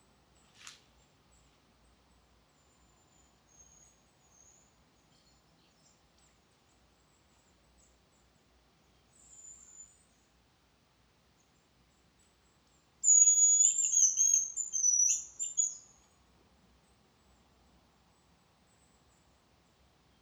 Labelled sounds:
Hazel Grouse (Tetrastes bonasia)